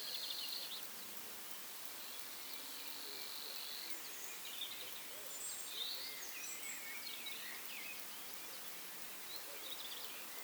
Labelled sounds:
Savi's Warbler (Locustella luscinioides)